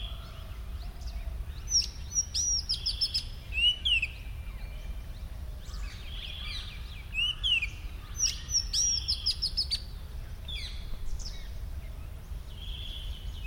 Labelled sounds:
Oriental Magpie-Robin (Copsychus saularis)
- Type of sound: song